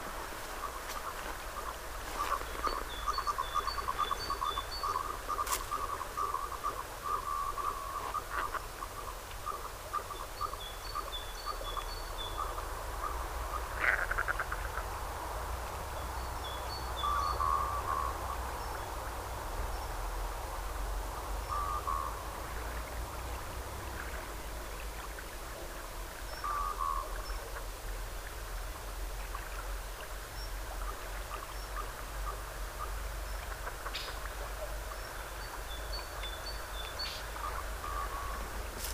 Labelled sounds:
Common Merganser (Mergus merganser)